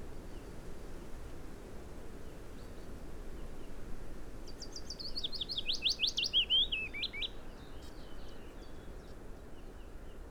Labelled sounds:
Willow Warbler (Phylloscopus trochilus)
- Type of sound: song